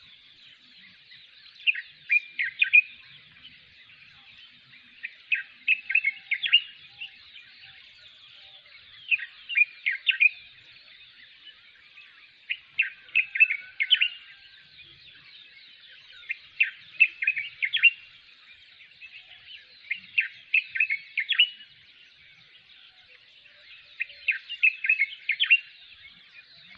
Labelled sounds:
Dark-capped Bulbul (Pycnonotus tricolor)
- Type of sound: song